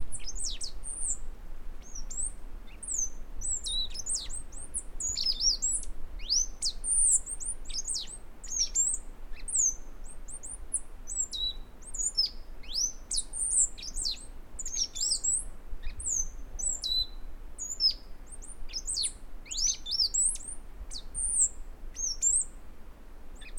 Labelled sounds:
Grey-browed Brushfinch (Arremon assimilis)
- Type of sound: call, duet
- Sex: female, male
- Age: adult
- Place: Floresta de la sabana, Cerros de Torca, La Calera, Cundinamarca, Colombia
- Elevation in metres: 3100
- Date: 2018-06-29 10:20
- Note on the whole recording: Response to female playback